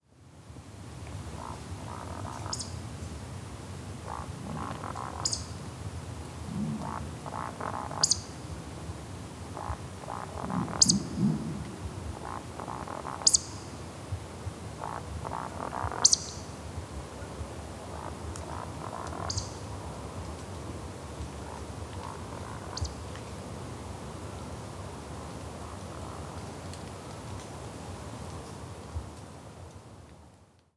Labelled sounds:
Eurasian Woodcock (Scolopax rusticola)
- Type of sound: song
- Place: Naturpark Stromberg-Heuchelberg, Baden-Württemberg, Germany
- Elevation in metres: 300
- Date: 2020-05-09 21:38